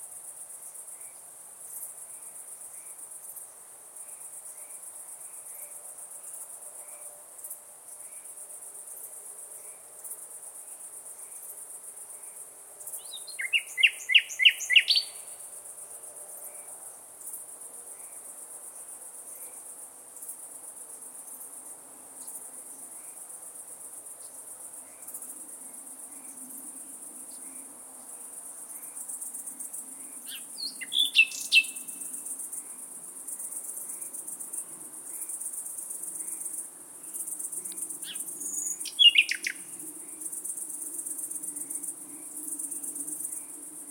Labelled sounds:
Common Nightingale (Luscinia megarhynchos)
- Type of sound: song